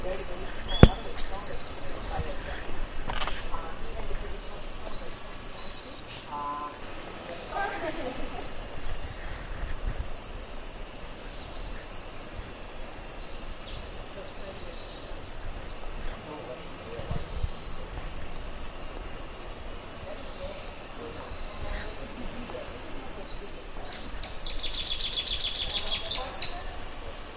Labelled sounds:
Tropical Kingbird (Tyrannus melancholicus)
- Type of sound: call
- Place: Parque Naccional Manuel Antonio, Costa Rica
- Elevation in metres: 0